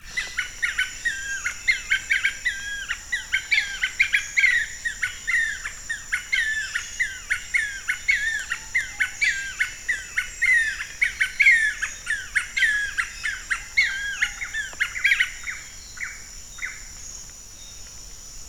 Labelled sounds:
White-fronted Nunbird (Monasa morphoeus)